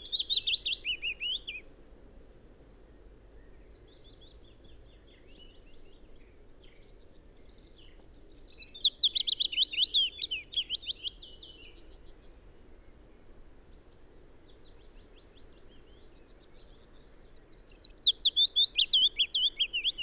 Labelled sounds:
Willow Warbler (Phylloscopus trochilus)
- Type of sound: song